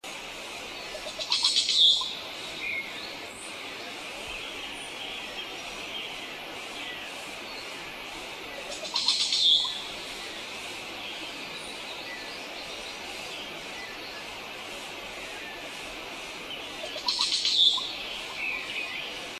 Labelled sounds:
Dusky-green Oropendola (Psarocolius atrovirens)
- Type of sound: song
- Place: Estación Biológica Tunquini, Nor Yungas, La Paz, Bolivia
- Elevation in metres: 1600
- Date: 2004-10-04 15:30
- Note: Three songs of a displaying male perched above Río Tunquini